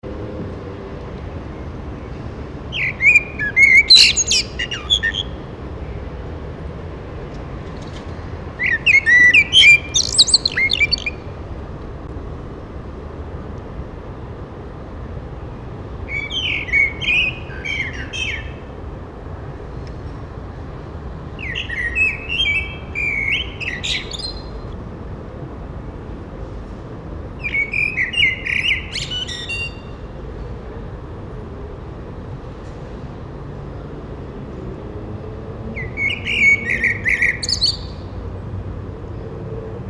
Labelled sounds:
Common Blackbird (Turdus merula)
- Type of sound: song
- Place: Barcelonès (near Barcelona), Barcelona, Catalunya, Spain
- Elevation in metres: 110
- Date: 2020-06-08 19:00